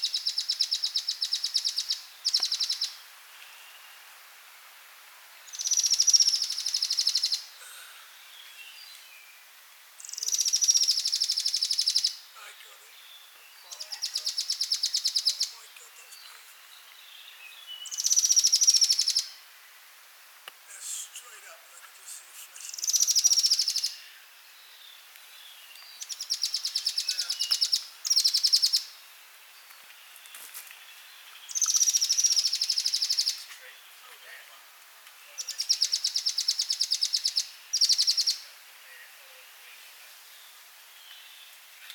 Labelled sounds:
Yellowhead (Mohoua ochrocephala)
- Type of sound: call